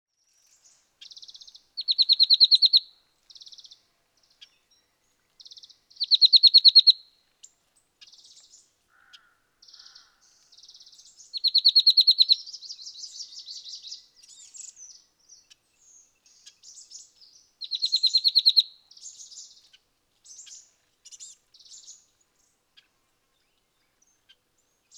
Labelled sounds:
White-tailed Nuthatch (Sitta himalayensis)
- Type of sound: call
- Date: 2019-04-20 5:56